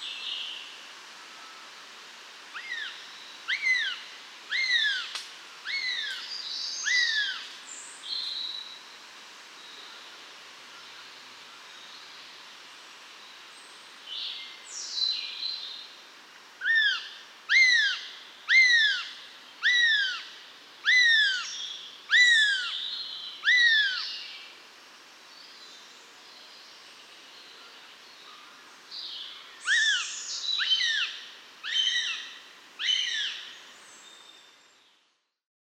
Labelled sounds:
Northern Goshawk (Accipiter gentilis)
- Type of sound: call